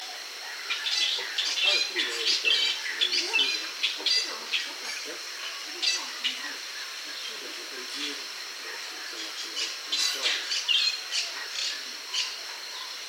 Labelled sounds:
Fork-tailed Drongo (Dicrurus adsimilis)
- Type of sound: song
- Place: Mullers Mountain Lodge, Lushoto, Tanga Region, Tanzania
- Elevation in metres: 1600
- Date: 2018-12-16 17:00
- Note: In the garden of the lodge